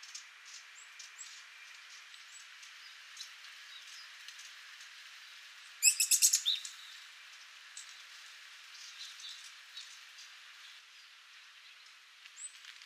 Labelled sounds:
Violet-crowned Hummingbird (Leucolia violiceps)